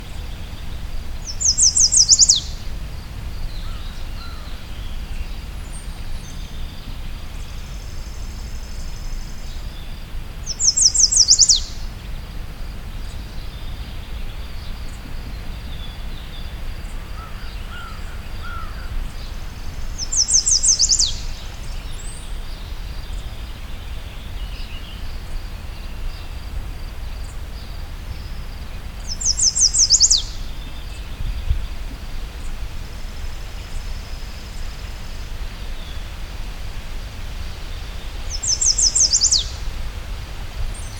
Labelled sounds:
Chestnut-sided Warbler (Setophaga pensylvanica)
- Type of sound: song
- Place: Michigan, St. Clair County, United States
- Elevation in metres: 250
- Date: 2008-06-17
- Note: Possible second-year male, singing in light rain